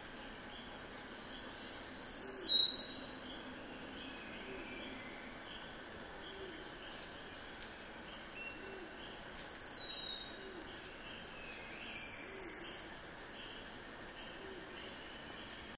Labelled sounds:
White-throated Jungle Flycatcher (Vauriella albigularis)
- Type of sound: song